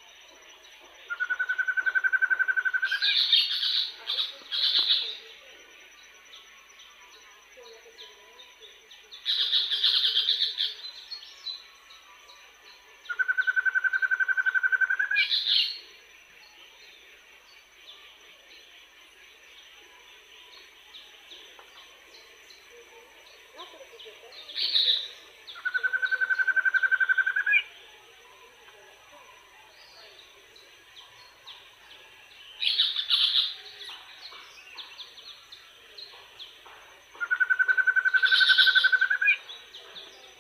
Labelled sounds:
Black-crowned Antshrike (Thamnophilus atrinucha)
- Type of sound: song